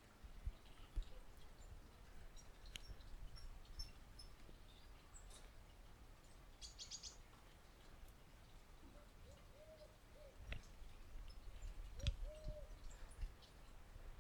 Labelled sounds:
Eurasian Collared Dove (Streptopelia decaocto)
- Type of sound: song